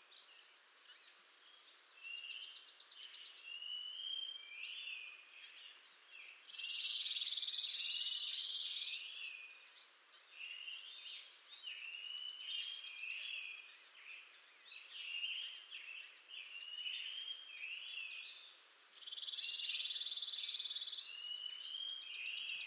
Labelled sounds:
Chipping Sparrow (Spizella passerina)
- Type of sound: song